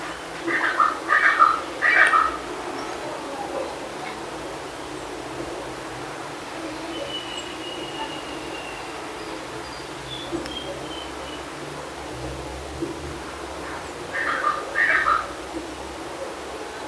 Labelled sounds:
Scaled Chachalaca (Ortalis squamata)
- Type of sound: song
- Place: Pousada Dunasol, Florianópolis, Brazil
- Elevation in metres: 0
- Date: 2023-12-11 17:50